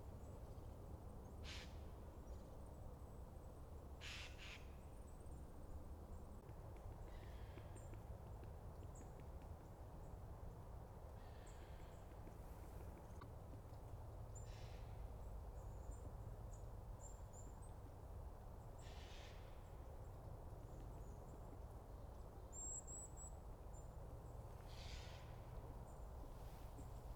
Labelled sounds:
Eurasian Jay (Garrulus glandarius)
- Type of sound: call